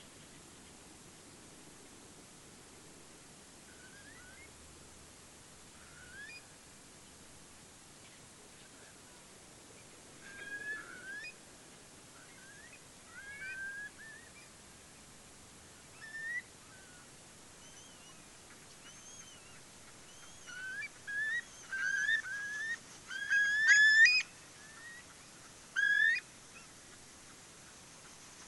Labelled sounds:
Eurasian Curlew (Numenius arquata)
- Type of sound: nocturnal flight call
- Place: Ballycotton, County Cork, Ireland
- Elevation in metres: 0
- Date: 2022-08-07 02:00